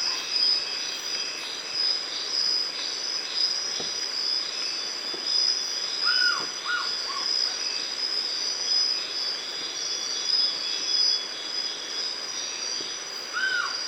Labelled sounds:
Moluccan Owlet-nightjar (Aegotheles crinifrons)
- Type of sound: song